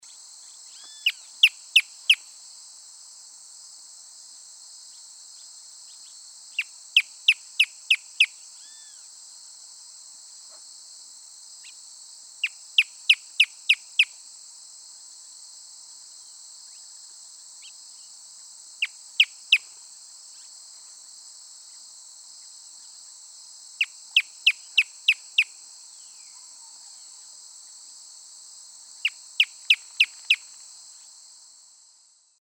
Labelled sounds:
Band-tailed Hornero (Furnarius figulus)
- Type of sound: call
- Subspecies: figulus
- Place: Boa Nova, BA - wet forest, Brazil
- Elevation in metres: 825
- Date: 2002-07-23 16:38
- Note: Scrub beside marsh along track to wet forest. This is Call A in our DVD-ROM 'Birds of Brazil'